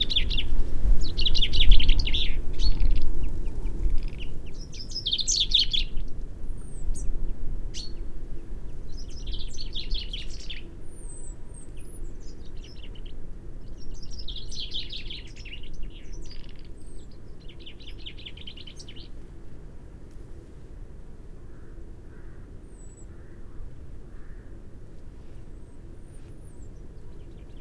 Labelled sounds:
Common Chaffinch (Fringilla coelebs)